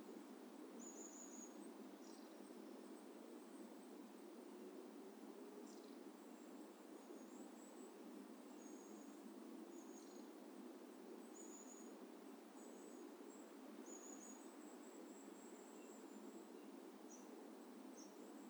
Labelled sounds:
Long-tailed Tit (Aegithalos caudatus)